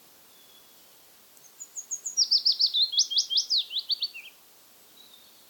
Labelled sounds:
Willow Warbler (Phylloscopus trochilus)
- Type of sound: song
- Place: Tessenderlo, Limburg, Vlaanderen, Belgium
- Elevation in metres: 20
- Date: 2018-04-06 20:20